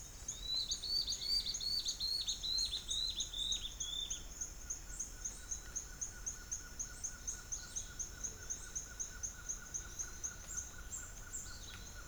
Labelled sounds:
Spotted Antbird (Hylophylax naevioides)
- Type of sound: song